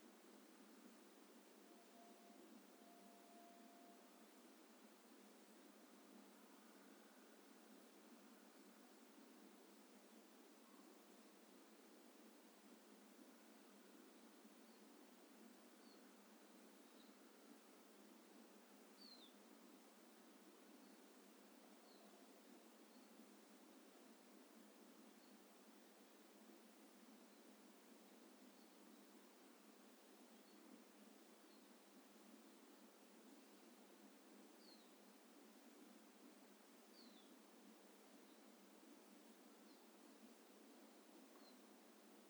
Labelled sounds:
Eurasian Siskin (Spinus spinus)